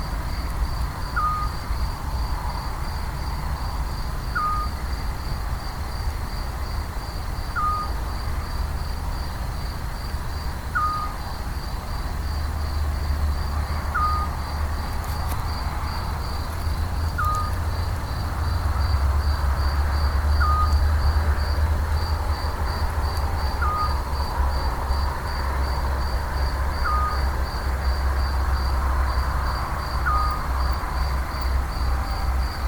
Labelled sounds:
Eurasian Scops Owl (Otus scops)
- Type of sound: song